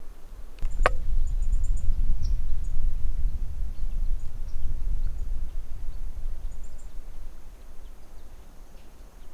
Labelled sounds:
Angolan Slaty Flycatcher (Melaenornis brunneus)
- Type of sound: call
- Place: Morro do Moco - higher areas (ANGOLA BIRDING ROUTE), Angola
- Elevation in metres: 2300
- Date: 2021-08-30 14:30